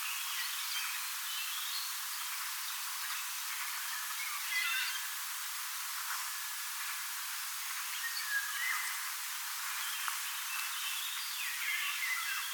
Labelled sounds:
Eurasian Golden Oriole (Oriolus oriolus)
- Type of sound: song